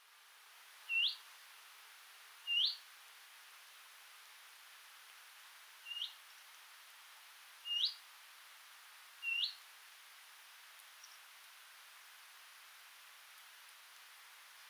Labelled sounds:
Willow Warbler (Phylloscopus trochilus)
- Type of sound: call
- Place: Maridalen, Oslo, Norway
- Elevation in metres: 150
- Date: 2017-08-16 15:00